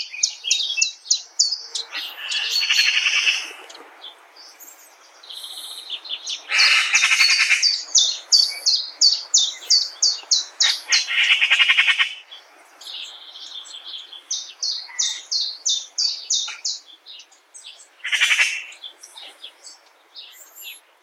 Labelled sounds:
Common Chiffchaff (Phylloscopus collybita)